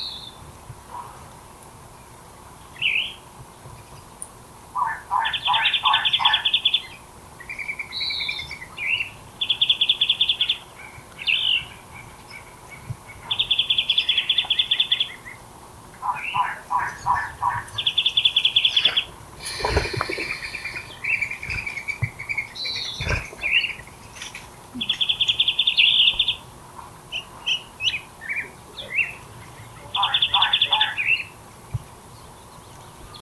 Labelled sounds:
Bridled Titmouse (Baeolophus wollweberi)
- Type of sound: song